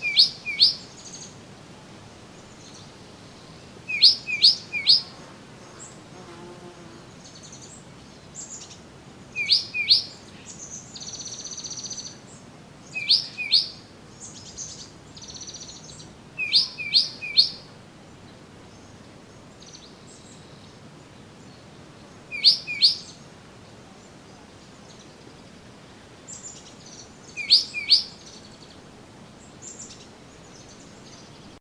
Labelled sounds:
Spotted Towhee (Pipilo maculatus)
- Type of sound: song